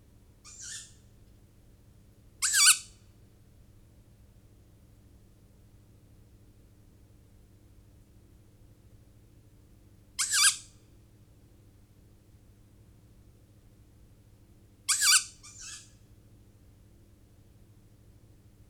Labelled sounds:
Tawny Owl (Strix aluco)
- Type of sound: begging call